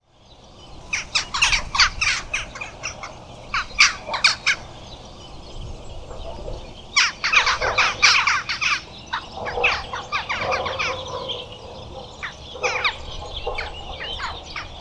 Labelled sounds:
Western Jackdaw (Coloeus monedula)
- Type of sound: call
- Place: Corigliano Calabro, Province of Cosenza, Calabria, Italy
- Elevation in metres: 90
- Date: 2022-03-09 13:39